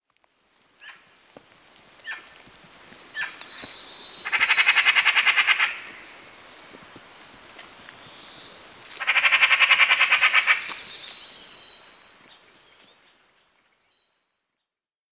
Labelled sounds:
Eurasian Magpie (Pica pica)
- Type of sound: call
- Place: Särna, Dalarna, Sweden
- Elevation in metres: 440
- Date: 2015-06-03 06:30